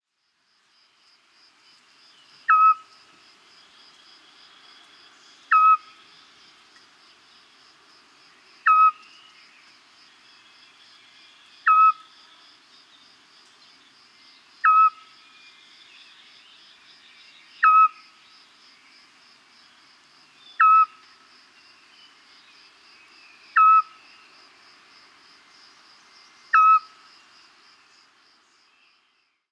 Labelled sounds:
Eurasian Scops Owl (Otus scops)
- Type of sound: song
- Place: Arrondissement d'Ajaccio (near Ota), Corse-du-Sud, Corse, France
- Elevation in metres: 10
- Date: 2021-06-26 23:00